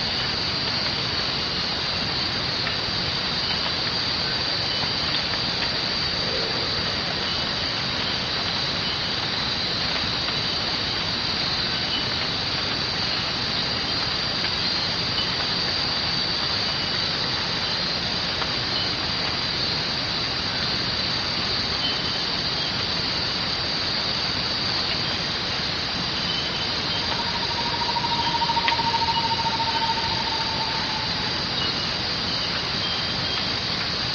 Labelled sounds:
Foothill Screech Owl (Megascops roraimae)
- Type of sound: song